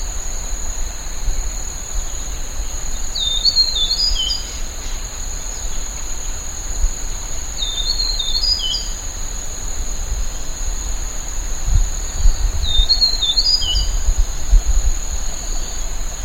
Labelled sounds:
Huet's Fulvetta (Alcippe hueti)
- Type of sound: song